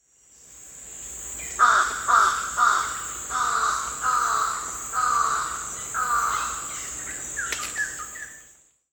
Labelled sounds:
Slender-billed Crow (Corvus enca)
- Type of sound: call
- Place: Lower Kinabatangan River, Sabah, Borneo, Malaysia
- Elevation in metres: 10
- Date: 2012-11-14 08:30